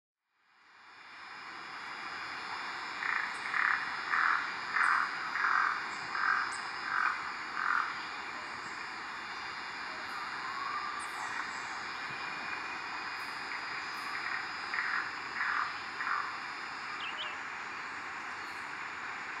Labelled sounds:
Guianan Toucanet (Selenidera piperivora)